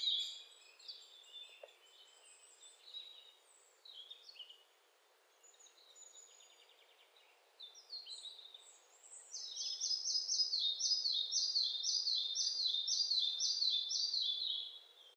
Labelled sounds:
Red-breasted Flycatcher (Ficedula parva)